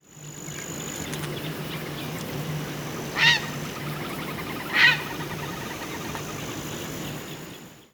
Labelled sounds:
Grey Heron (Ardea cinerea)
- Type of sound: nocturnal flight call
- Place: Marjal dels Moros (Sagunt), Valencia, Comunidad Valenciana, Spain
- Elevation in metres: 0
- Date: 2020-06-23 05:42